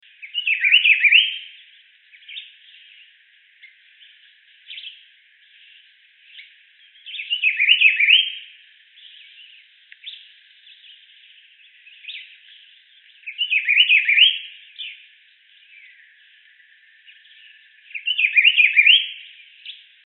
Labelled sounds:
Rufous-browed Peppershrike (Cyclarhis gujanensis)
- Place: Santa Rosa National Park, Costa Rica
- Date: 2006-05-01